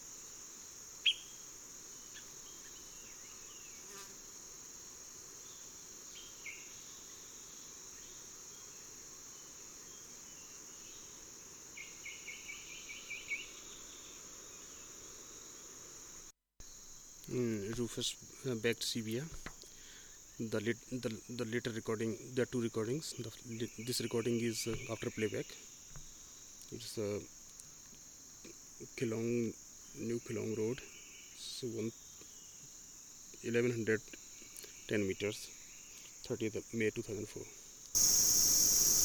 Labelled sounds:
Rufous-backed Sibia (Leioptila annectens)